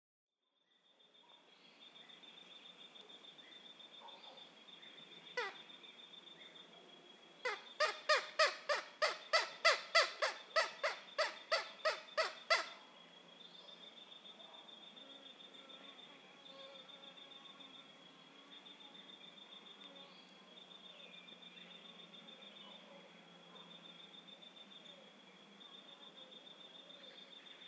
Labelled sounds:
Bicolored Hawk (Accipiter bicolor)
- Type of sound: song
- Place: Parque Natural Augusto Rushi, São José dos Campos, SP, Brazil
- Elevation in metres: 750
- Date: 2015-09-06 08:00